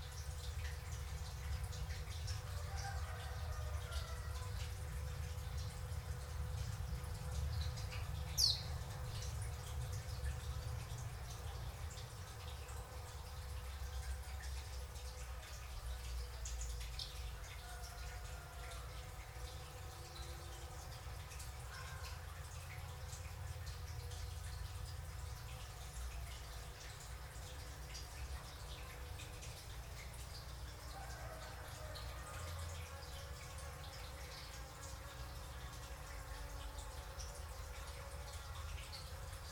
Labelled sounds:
Eurasian Crag Martin (Ptyonoprogne rupestris)